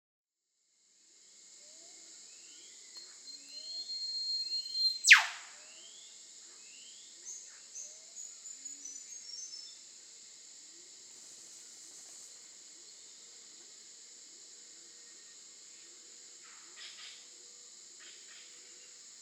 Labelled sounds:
Eastern Whipbird (Psophodes olivaceus)
- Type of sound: song
- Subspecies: lateralis
- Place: Wooroonooran, Tablelands Regional, Queensland, Australia
- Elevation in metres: 700
- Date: 2020-01-18 08:00